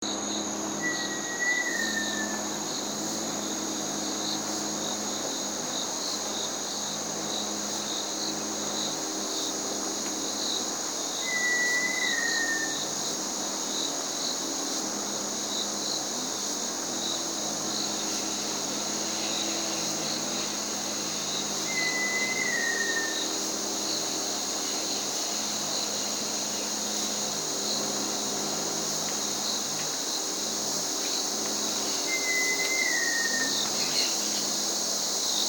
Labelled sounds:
Little Tinamou (Crypturellus soui)
- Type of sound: call
- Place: Mariato District (near Santiago), Provincia de Veraguas, Panama
- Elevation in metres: 20
- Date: 2019-09-04 06:30
- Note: Little Tinamou calling each morning. Recording done off deck of air BnB overlooking Torio river